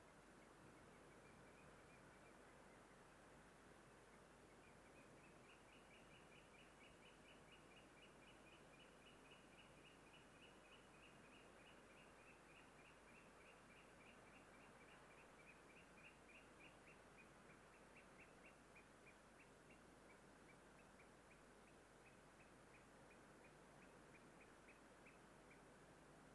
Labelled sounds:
Eurasian Oystercatcher (Haematopus ostralegus)
- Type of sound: call